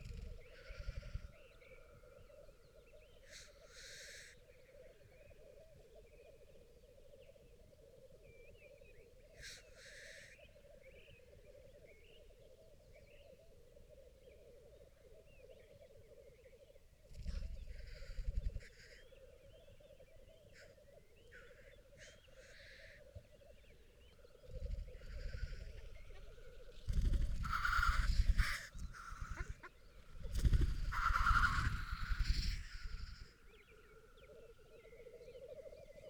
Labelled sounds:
Black Grouse (Lyrurus tetrix)